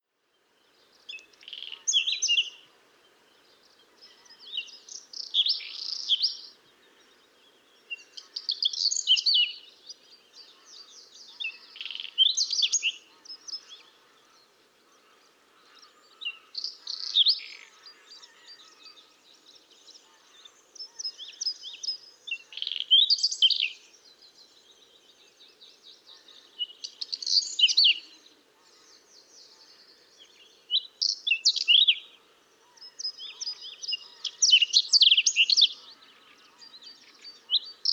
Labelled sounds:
Whinchat (Saxicola rubetra)
- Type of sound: song
- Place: Fjärdsätter, Delsbo, Hälsingland, Sweden
- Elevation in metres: 50
- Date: 2020-05-23 07:05